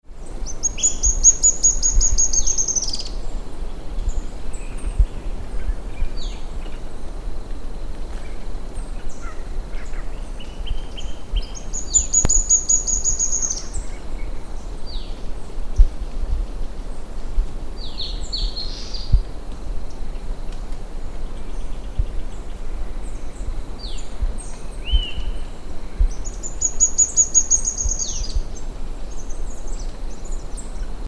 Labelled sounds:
Ash-browed Spinetail (Cranioleuca curtata)
- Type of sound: song
- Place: Capiri, Marcapata, Cusco, Peru
- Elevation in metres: 1900
- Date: 2008-06-08 08:30